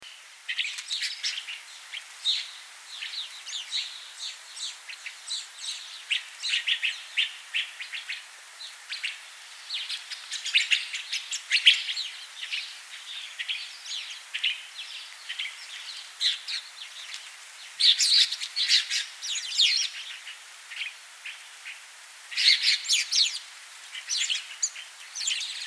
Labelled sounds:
Grey-crowned Rosy Finch (Leucosticte tephrocotis)
- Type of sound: call
- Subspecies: umbrina
- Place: St. Paul Island, Pribilof's, Alaska, United States
- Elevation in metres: 60
- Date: 2015-05-26 10:47
- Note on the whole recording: Calls from at least 15-20 birds breeding in a quarry